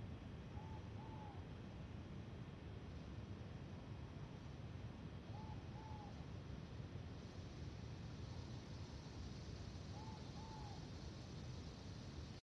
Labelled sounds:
Ivory-breasted Pitta (Pitta maxima)
- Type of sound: song